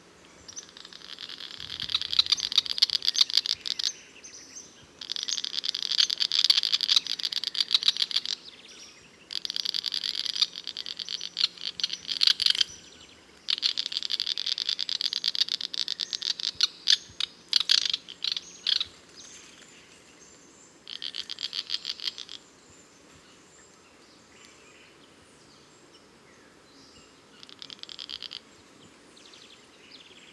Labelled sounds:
White-bellied Spinetail (Mazaria propinqua)
- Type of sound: song
- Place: Jaci-Paraná, Porto Velho, Rondônia, Brazil
- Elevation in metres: 120
- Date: 2023-09-26 08:30